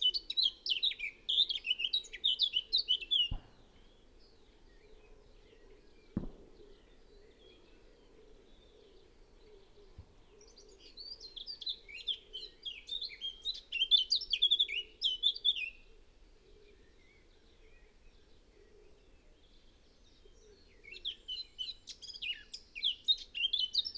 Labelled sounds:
Eurasian Blackcap (Sylvia atricapilla)
- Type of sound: song